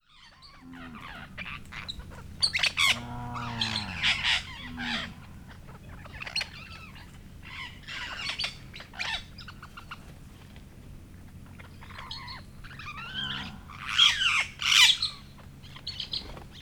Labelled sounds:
White-fronted Amazon (Amazona albifrons)
- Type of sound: call
- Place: Bagaces, Provincia de Guanacaste, Costa Rica
- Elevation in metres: 30
- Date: 2017-11-16 18:00